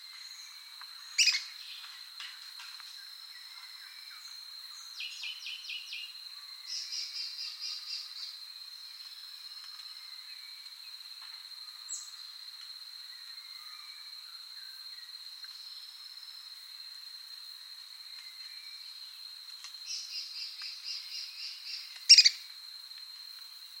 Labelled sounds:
Stub-tailed Spadebill (Platyrinchus cancrominus)
- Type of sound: call
- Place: Calakmul Municipality, Campeche, Mexico
- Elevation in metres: 190
- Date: 2016-08-18 08:00